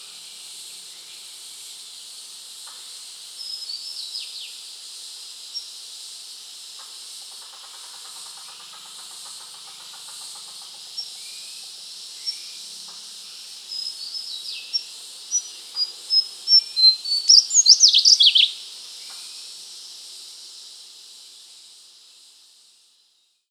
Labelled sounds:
Slaty-bellied Tesia (Tesia olivea)
- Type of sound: song